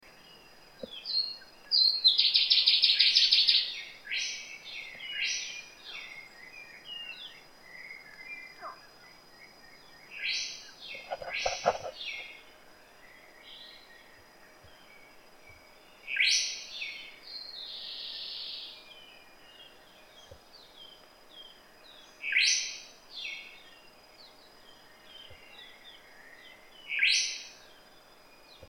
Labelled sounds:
Common Square-tailed Drongo (Dicrurus ludwigii)
- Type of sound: song
- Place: Woodbush Forest Reserve, Mopani, Limpopo, South Africa
- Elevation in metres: 1400
- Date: 2019-01-05 06:02